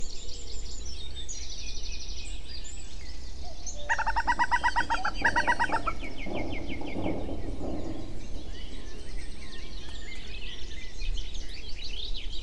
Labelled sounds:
Common Cuckoo (Cuculus canorus)
- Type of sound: call, song
- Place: Bishops Wood, near Chipnall, Shropshire/Staffordshire, England, United Kingdom
- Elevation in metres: 140
- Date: 2022-06-08 05:30